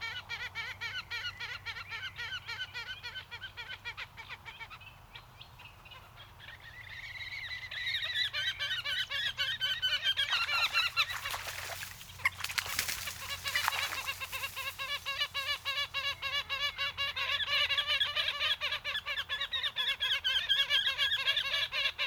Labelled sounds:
Horned Grebe (Podiceps auritus)